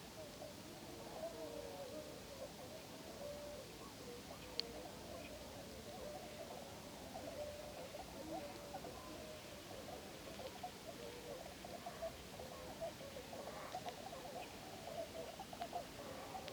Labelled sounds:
Tundra Swan (Cygnus columbianus)
- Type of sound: song